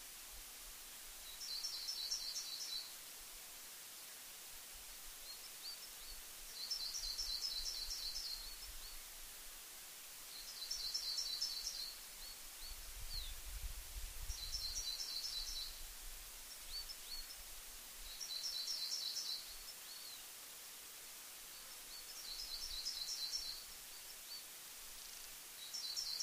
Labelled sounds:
Coal Tit (Periparus ater)